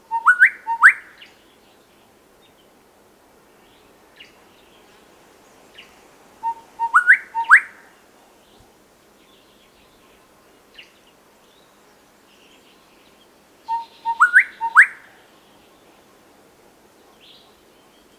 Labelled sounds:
Gorgeous Bushshrike (Telophorus viridis)
- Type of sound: song